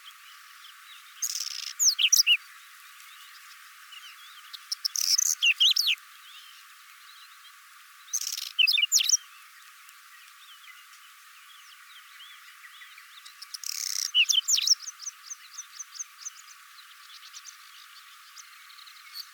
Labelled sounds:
Whinchat (Saxicola rubetra)
- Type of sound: song